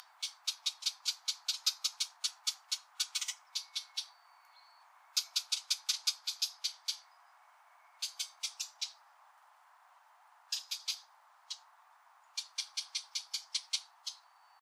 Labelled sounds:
Red-backed Shrike (Lanius collurio)
- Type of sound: alarm call, call
- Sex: male
- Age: adult
- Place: Oder-Spree (near Spreenhagen), Brandenburg, Germany
- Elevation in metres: 40
- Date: 2020-07-16 08:42